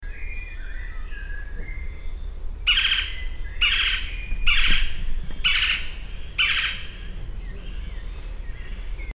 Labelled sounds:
Velasquez's Woodpecker (Melanerpes santacruzi)
- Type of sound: call
- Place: Eco Finca Luna del Puente, Santa Cruz de Yojoa, Departamento de Cortés, Honduras
- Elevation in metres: 650
- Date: 2017-07-04 09:11